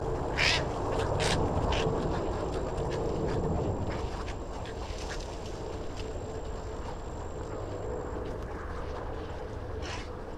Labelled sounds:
Western Cattle Egret (Bubulcus ibis)
- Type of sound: call
- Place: Nabor Carillo, Estado de México, Mexico
- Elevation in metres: 2200
- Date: 2016-04-10 19:00